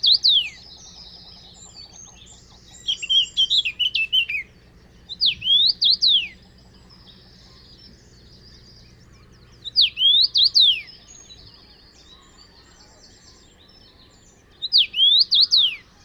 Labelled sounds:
Common Rosefinch (Carpodacus erythrinus)
- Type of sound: song